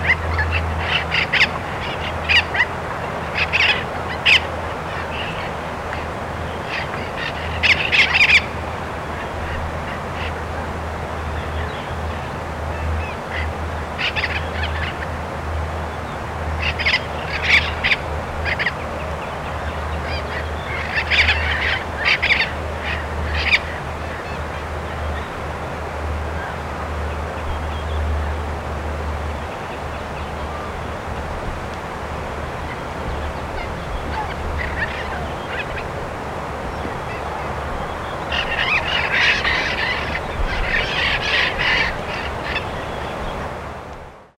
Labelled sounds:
Yellow-eared Parrot (Ognorhynchus icterotis)
- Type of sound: call